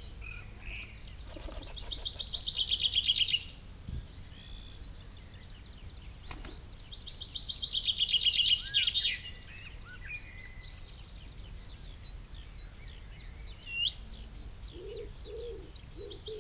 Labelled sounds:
Willow Warbler (Phylloscopus trochilus)